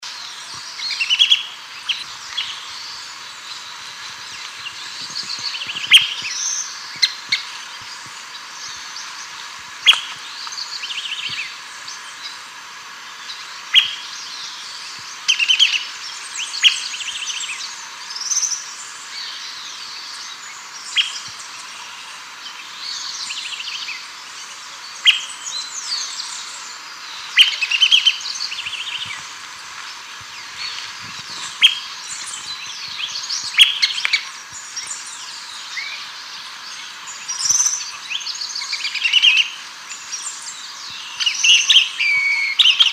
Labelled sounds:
Mouse-colored Tyrannulet (Phaeomyias murina)
- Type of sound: song
- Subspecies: wagae
- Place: Road Moyobamba-Tarapoto, San Martin, Peru
- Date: 2012-08-30